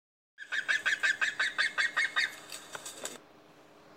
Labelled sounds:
Black-chested Buzzard-Eagle (Geranoaetus melanoleucus)
- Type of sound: alarm call
- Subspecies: australis
- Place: Centro de Rehabilitación de Aves Rapaces, Talagante, Región Metropolitana, Chile
- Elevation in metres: 340
- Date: 2018-05-12 10:00
- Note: Águila en rehabilitación, emite este sonido cuando otro ejemplar se acerca a su percha